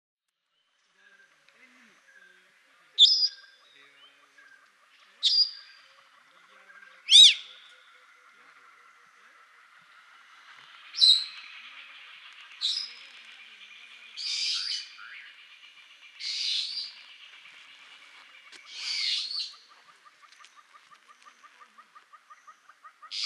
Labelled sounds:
Red-bellied Parrot (Poicephalus rufiventris)
- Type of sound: call
- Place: Sof Omar, Ethiopia
- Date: 2015-12-11 15:00